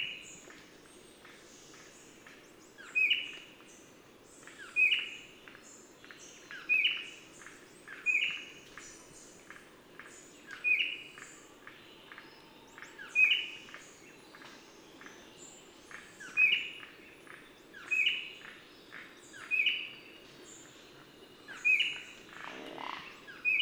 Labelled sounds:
Horned Guan (Oreophasis derbianus)